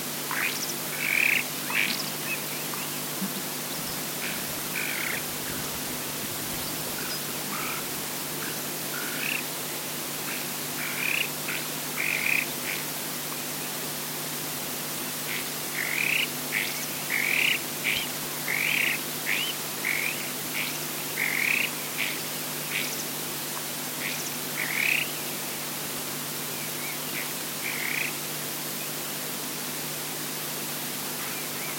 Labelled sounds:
Elliot's Laughingthrush (Trochalopteron elliotii)
- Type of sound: call
- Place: Jiuzhaigou, China
- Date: 1999-05-23
- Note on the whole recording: Previously published on AVoCet as AV5145. Certainty: 100%. ID determined by: not specifically indicated; recordist normally sees birds recorded and indicates if any question; matches FRL 37 and XC 20209. GPS: xeno-canto